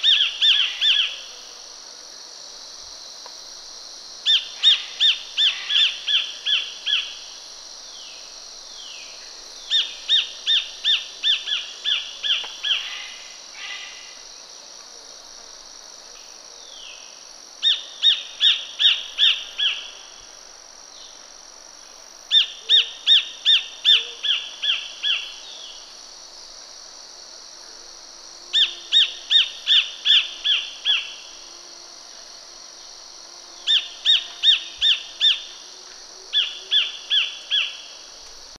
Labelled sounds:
Sacred Kingfisher (Todiramphus sanctus)
- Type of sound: song